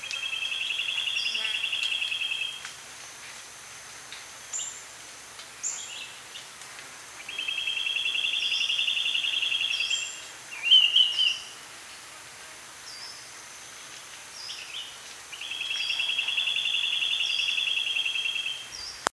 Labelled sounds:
Trilling Gnatwren (Ramphocaenus melanurus)
- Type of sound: song